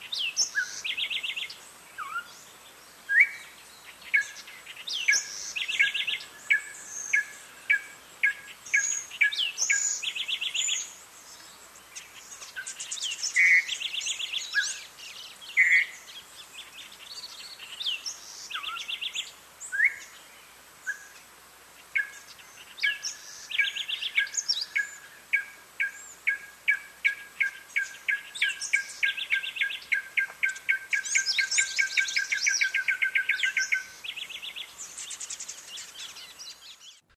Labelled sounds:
Black-striped Sparrow (Arremonops conirostris)
- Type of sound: song